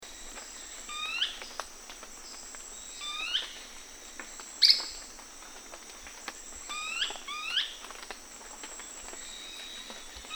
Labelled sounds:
Brownish Twistwing (Cnipodectes subbrunneus)
- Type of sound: song
- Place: Parque Nacional da Serra do Divisor, State of Acre, Brazil
- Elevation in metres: 170
- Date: 2019-05-13 17:30